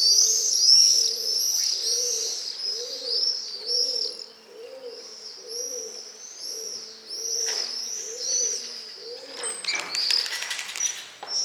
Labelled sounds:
Common Swift (Apus apus)